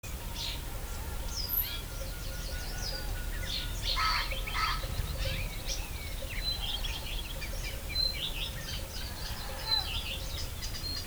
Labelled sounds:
Common Pheasant (Phasianus colchicus)
- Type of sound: song
- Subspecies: zerafschanicus
- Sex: male
- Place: Karaulbazar District, Bukhara Province, Uzbekistan
- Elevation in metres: 220
- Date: 2014-05-09 04:00